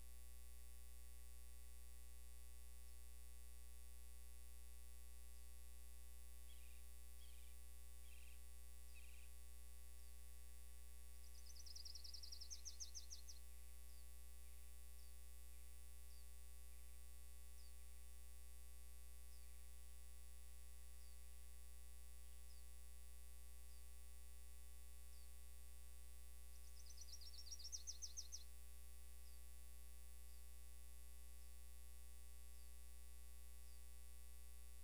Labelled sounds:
Lucy's Warbler (Leiothlypis luciae)
- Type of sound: song